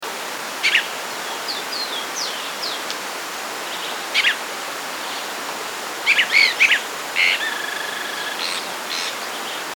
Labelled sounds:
Swainson's Flycatcher (Myiarchus swainsoni)
- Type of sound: song
- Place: Sao Roque, Sao Paulo, Brazil
- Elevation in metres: 800
- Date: 2007-12-16